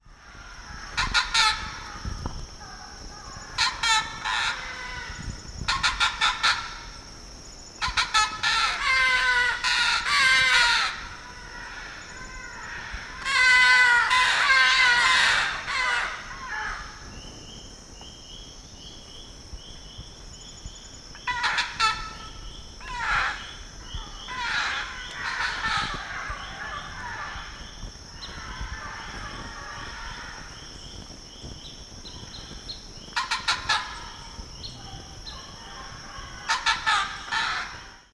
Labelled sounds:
Red-throated Caracara (Ibycter americanus)
- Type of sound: call
- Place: Rio Bigal Biological Reserve, Orellana, Ecuador
- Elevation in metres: 950
- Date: 2022-10-12 16:51
- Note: Calls from a group of 4 caracaras moving through the treetops